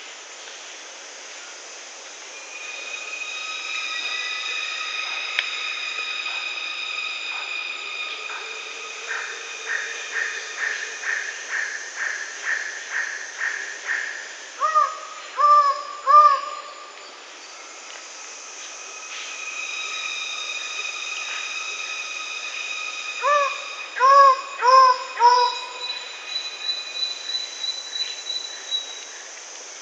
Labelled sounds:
Twelve-wired Bird-of-paradise (Seleucidis melanoleucus)
- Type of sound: call